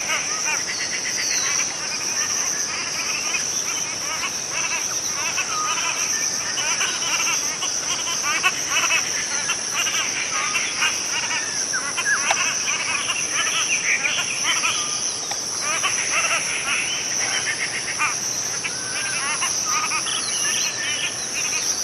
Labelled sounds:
Cotton Pygmy Goose (Nettapus coromandelianus)
- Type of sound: flight call
- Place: Ghodaghodi Lake, Pygmy geese Colony site; Far-Western Region, Nepal
- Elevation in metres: 120
- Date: 2015-07-10 09:00
- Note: 2 males flying over some females sitting in lake at the main colony site for this geese at Ghodaghori lake. edited